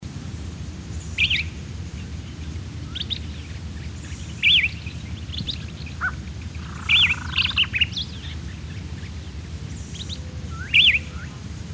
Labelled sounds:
Superciliated Wren (Cantorchilus superciliaris)
- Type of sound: song
- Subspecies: superciliaris
- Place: Guayas: 3 km E Pacoa Beach, Ecuador
- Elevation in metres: 10
- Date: 2003-02-16 07:40